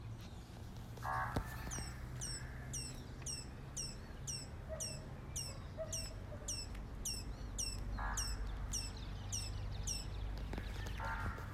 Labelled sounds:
Violet-crowned Hummingbird (Leucolia violiceps)
- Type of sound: call
- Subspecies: ellioti
- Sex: male
- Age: adult
- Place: Ajijic, Chapala, Jalisco, Mexico
- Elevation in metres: 1500
- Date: 2019-12-12 08:00
- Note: Unmodified recording on a handheld iPhone 8. Residential neighborhood with mature plantings. Perched ~3 m above ground in tree, looking side-to-side while calling continuously. Adult male. Clear, calm ~18-29°C